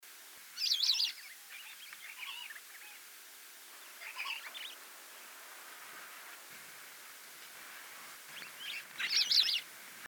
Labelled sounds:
White-throated Canary (Crithagra albogularis)
- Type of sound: song
- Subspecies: albogularis
- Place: c35km from R355 on rd into Tankwa Karoo NP, Breede River DC, Cape Winelands, Western Cape, South Africa
- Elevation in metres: 400
- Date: 2019-10-23 08:39